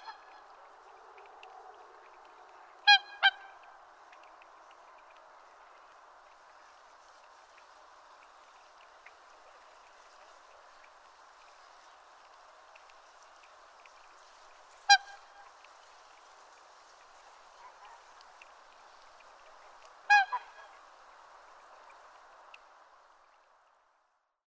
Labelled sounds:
Whooper Swan (Cygnus cygnus)
- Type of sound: alarm call